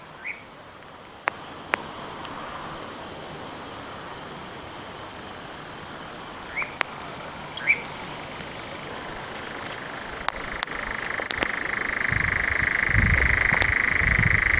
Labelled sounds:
European Nightjar (Caprimulgus europaeus)
- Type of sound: flight call, song
- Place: Assemini, Province of Cagliari, Sardinia, Italy
- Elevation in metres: 0
- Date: 2013-06-01 21:30